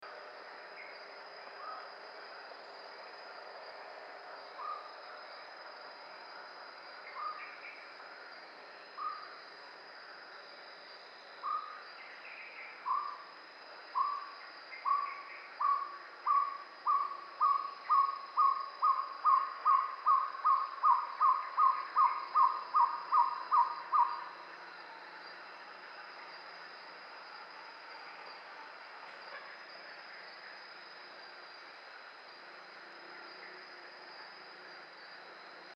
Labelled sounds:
Javan Owlet (Glaucidium castanopterum)
- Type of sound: song
- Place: Pura Luhur Batukaru, Bali, Indonesia
- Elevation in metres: 850
- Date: 2017-08-26 17:30